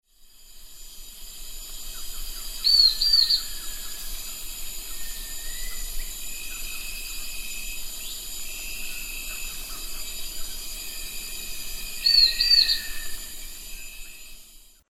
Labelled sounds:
Tumbes Pewee (Contopus punensis)
- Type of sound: call
- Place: Manabí: Río Ayampe, Ecuador
- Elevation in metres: 50